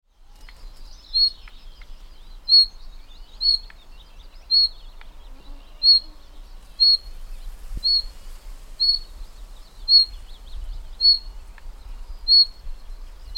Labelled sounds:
Thrush Nightingale (Luscinia luscinia)
- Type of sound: call
- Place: Gmina Wiśniewo, mławski, mazowieckie, Poland
- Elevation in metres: 110
- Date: 2017-06-16 09:00